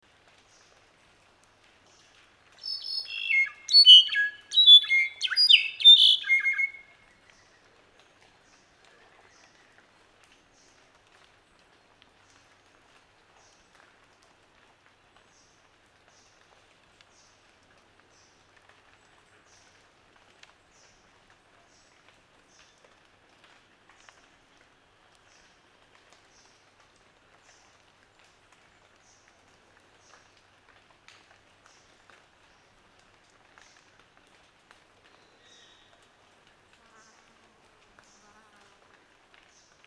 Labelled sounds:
Slate-colored Solitaire (Myadestes unicolor)
- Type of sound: song
- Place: Oaxaca-Tuxtepec Highway, above Valle Nacional, Oaxaca, Mexico
- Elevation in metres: 1600
- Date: 2015-03-16 10:30
- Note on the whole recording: natural vocalization; song from a single bird in dense cloudforest along a highway, perched about 10m off the ground